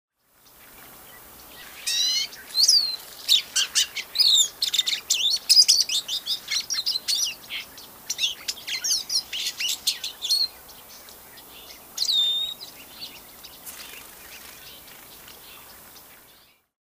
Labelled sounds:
Lesser Goldfinch (Spinus psaltria)
- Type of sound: call, song
- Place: Otay Lakes, San Diego Co., California, United States
- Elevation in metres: 140
- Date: 2018-01-28 07:11